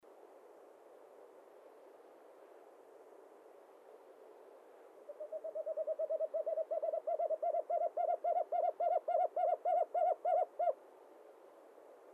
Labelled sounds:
White-throated Screech Owl (Megascops albogularis)
- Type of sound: song
- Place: Quebrada Lanchal, Cajamarca dept., Peru
- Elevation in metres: 3200
- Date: 1998-06-25 01:00
- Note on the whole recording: Response to playback (of a Ted Parker recording) by a captive bird at night